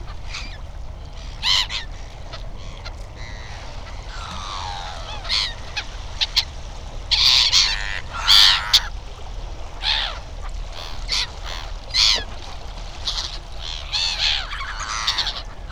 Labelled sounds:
Black-headed Gull (Chroicocephalus ridibundus)
- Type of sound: Different vocalizations